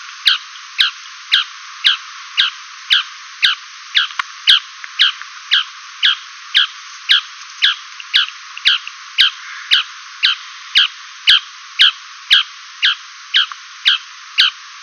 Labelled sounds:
Neblina Tapaculo (Scytalopus altirostris)
- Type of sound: call
- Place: Abra Barro Negro, Amazonas, Peru
- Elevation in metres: 3600
- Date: 2018-08-15 14:00